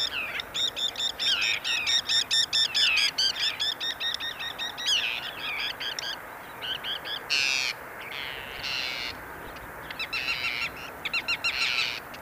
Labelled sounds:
Forster's Tern (Sterna forsteri)
- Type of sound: flight call